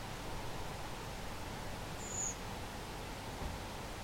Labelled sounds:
Redwing (Turdus iliacus)
- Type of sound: nocturnal flight call
- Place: Great Britain (near Hemel Hempstead), Hertfordshire, England, United Kingdom
- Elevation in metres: 100
- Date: 2020-11-24 23:49